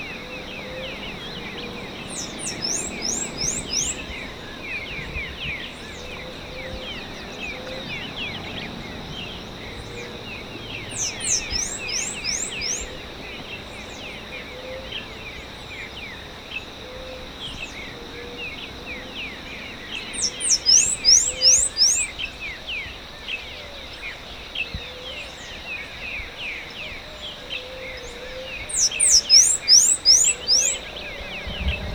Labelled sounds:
Black-capped Sparrow (Arremon abeillei)
- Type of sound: song
- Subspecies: nigriceps
- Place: Cajamarca: Jaen-San Ignacio road, Peru
- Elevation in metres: 1300
- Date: 2022-11-18 06:30